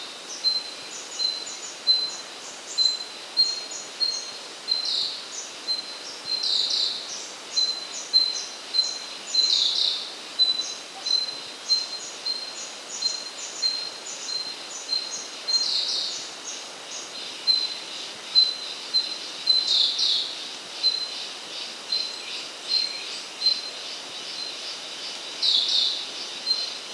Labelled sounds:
Little Pied Flycatcher (Ficedula westermanni)
- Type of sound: call
- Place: Peninsular Malaysia (near Tanah Rata), Pahang, Malaysia
- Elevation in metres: 1400
- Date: 1984-07-29 10:00